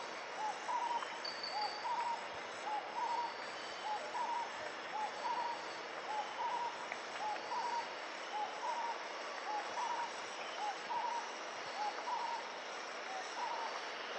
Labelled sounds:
Starred Wood Quail (Odontophorus stellatus)
- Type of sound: duet